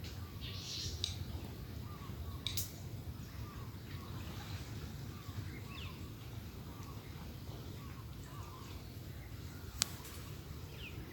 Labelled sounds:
Broad-billed Flycatcher (Myiagra ruficollis)
- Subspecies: mimikae
- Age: adult
- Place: Nightcliff, Darwin Municipality, Northern Territory, Australia
- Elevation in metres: 10
- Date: 2021-10-17 06:33
- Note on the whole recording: vocalising from mangroves; harsh rasps then whistled notes